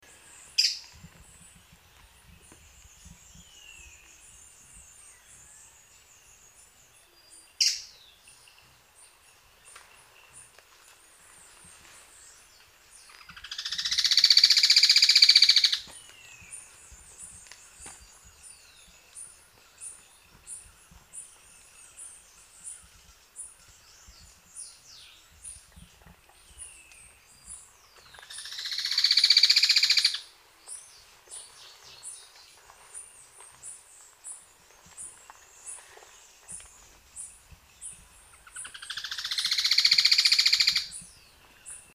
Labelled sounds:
Flammulated Treehunter (Thripadectes flammulatus)
- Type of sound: call, song
- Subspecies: flammulatus
- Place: Bellavista, Pichincha, Ecuador
- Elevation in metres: 2200
- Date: 2010-07-06 06:20
- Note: 'chek' calls and song